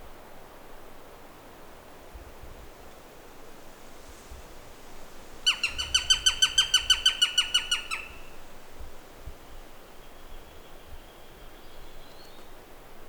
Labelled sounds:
Eurasian Sparrowhawk (Accipiter nisus)
- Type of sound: alarm call
- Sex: female, male
- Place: Gmina Kuźnica (near Kowale), sokólski, podlaskie, Poland
- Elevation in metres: 170
- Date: 2019-06-19 14:00
- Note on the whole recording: near nest